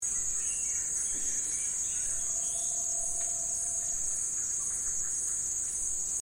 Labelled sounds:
Yellow-spotted Barbet (Buccanodon duchaillui)
- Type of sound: song
- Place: Mbam et Djerem National Park, second camp, forest transect, ecotone savanna-forest, Cameroon
- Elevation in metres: 800
- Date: 2019-03-04 18:00
- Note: I heard a male singing from understory on forest interior in transitional forest near savanna. Recording distance was 20 meters